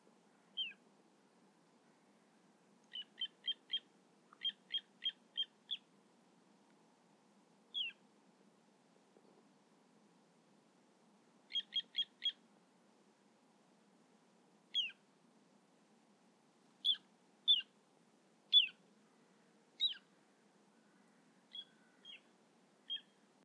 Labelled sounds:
Little Ringed Plover (Charadrius dubius)
- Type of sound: alarm call, call
- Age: adult
- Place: Oder-Spree (near Spreenhagen), Brandenburg, Germany
- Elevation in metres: 40
- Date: 2020-08-02 05:52